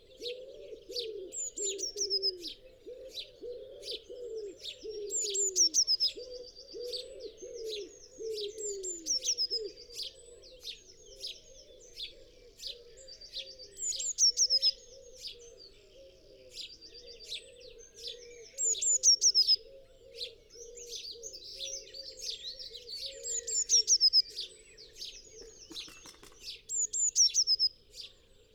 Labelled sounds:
Eurasian Blue Tit (Cyanistes caeruleus)
- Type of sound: call